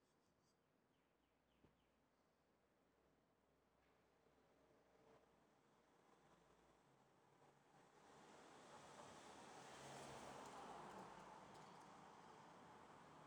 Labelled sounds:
Common Myna (Acridotheres tristis)
- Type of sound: song